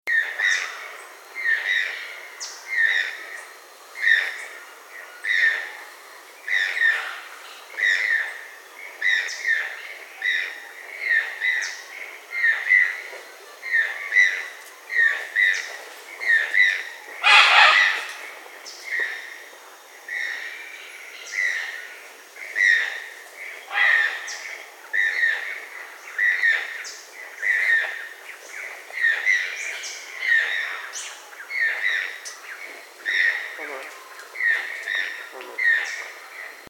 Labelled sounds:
Channel-billed Toucan (Ramphastos vitellinus)
- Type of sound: song
- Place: Rio Caura south of Maripa, Bolivar, Venezuela
- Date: 2007-01-05 07:40